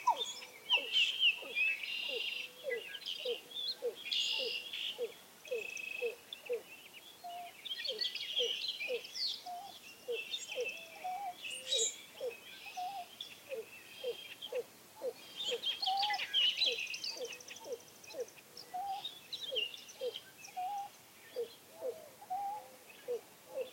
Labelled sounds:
Pied-billed Grebe (Podilymbus podiceps)
- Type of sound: song